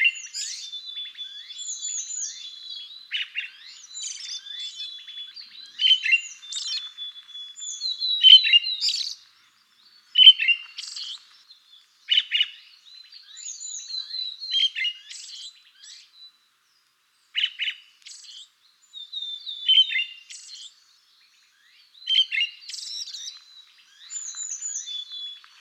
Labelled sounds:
Brown-headed Thrush (Turdus chrysolaus)
- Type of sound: song